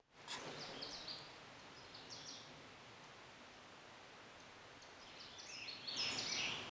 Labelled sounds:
Canada Warbler (Cardellina canadensis)
- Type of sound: song
- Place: Burrillville, Providence County, Rhode Island, United States
- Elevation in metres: 160
- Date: 2014-06-16 15:00
- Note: Nikon Coolpix built-in mic. End phrasing of a song, followed by beginning phrasing of a song. Scarlet Tanager interferes at the end. Habitat: mixed deciduous forest with Mountain Laurel undergrowth. Conditions: Sunny, 75 degrees F, slight breeze